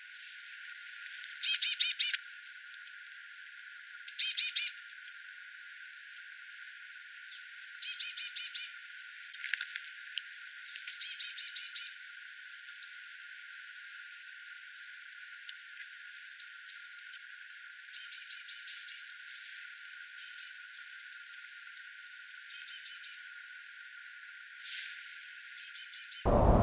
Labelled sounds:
Marsh Tit (Poecile palustris)
- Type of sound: call